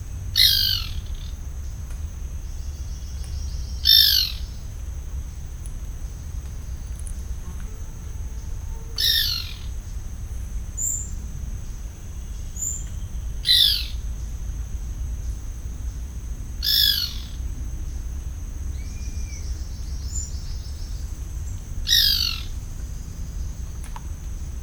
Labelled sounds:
Dusky Antbird (Cercomacroides tyrannina)
- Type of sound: call
- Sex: male
- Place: Old Gamboa Road, Panama Province, Panama
- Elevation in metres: 90
- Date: 2017-11-14 08:04
- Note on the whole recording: A male foraging and churring